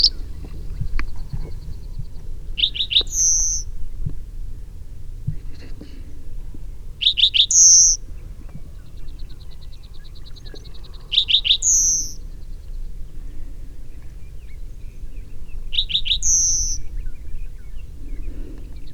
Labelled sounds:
Spotted Towhee (Pipilo maculatus)
- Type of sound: Highway noise, song
- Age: adult
- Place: Adobe Hills, Elko County, Nevada, United States
- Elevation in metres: 1900
- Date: 2021-06-15 06:30
- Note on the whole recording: Recording was normalized. Bird sing from a patch of serviceberry in rolling hills of Big Sagebrush, bitterbrush, and rabbitbrush